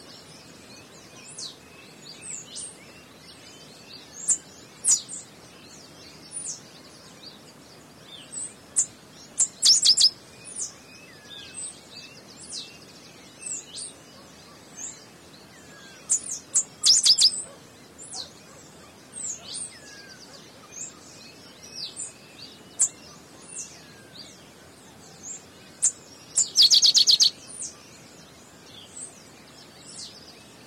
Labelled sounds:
Pale-headed Brushfinch (Atlapetes pallidiceps)
- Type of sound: subsong